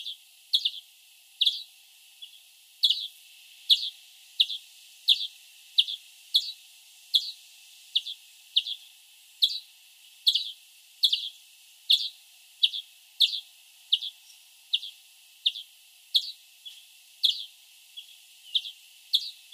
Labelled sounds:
European Greenfinch (Chloris chloris)